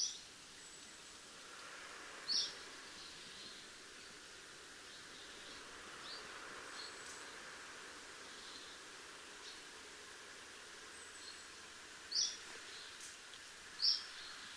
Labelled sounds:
Common Chiffchaff (Phylloscopus collybita)
- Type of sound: call